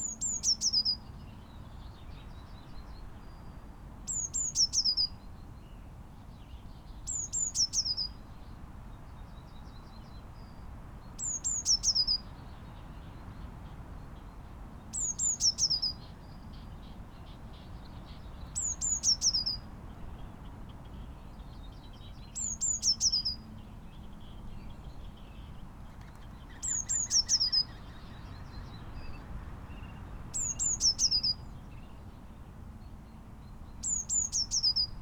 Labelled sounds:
Eurasian Blue Tit (Cyanistes caeruleus)